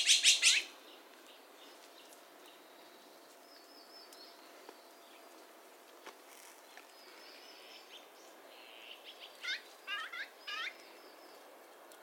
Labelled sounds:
Azure-winged Magpie (Cyanopica cyanus)
- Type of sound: call